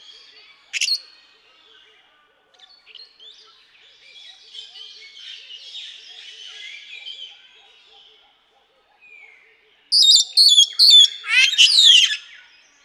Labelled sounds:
Yellow-fronted Parrot (Poicephalus flavifrons)
- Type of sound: call